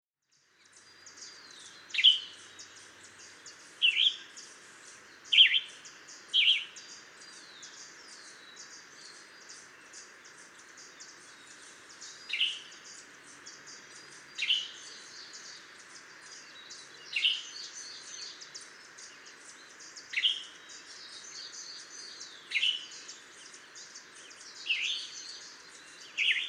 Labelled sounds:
Flame-colored Tanager (Piranga bidentata)
- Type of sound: song
- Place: Mirador de Quetzales, km70 Cerro de la Muerte, San José, Costa Rica
- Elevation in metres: 2750
- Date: 2010-03-18 05:50
- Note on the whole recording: (Background: Green Violetear, Black-billed Nightingale Thrush)